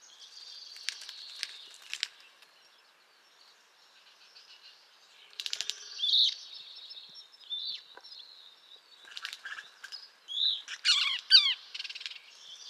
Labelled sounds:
Cassin's Kingbird (Tyrannus vociferans)
- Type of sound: call